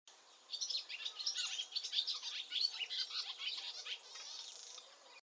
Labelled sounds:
Barn Swallow (Hirundo rustica)
- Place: São Facundo, Abrantes, Portugal
- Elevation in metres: 220
- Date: 2012-05-05 10:00